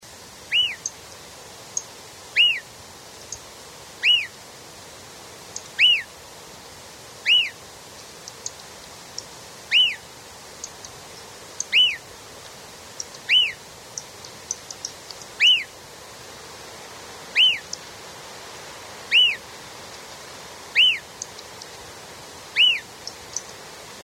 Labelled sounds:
Chilean Elaenia (Elaenia chilensis)
- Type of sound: call
- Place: Santa Cruz: Parque Nacional Los Glaciares, Lago Roca, Argentina
- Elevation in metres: 240
- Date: 1984-02-09
- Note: Transition between dry grassland and Nothofagus forest